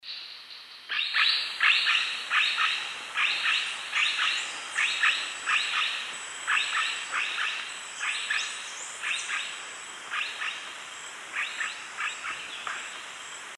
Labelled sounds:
Blue-headed Parrot (Pionus menstruus)
- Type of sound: flight call
- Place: Igarapé do Limão, Ilha do Curuá, Arquipélago do Bailique, Macapá, Amapá, Brazil
- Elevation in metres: 30
- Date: 1996-11-14 9:30
- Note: DCB 122-9A